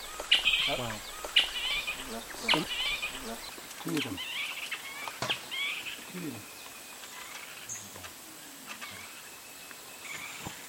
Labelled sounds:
Cinnamon-banded Kingfisher (Todiramphus australasia)
- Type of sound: call
- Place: Wetar Island, Indonesia
- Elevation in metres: 190
- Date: 2014-10-12 10:00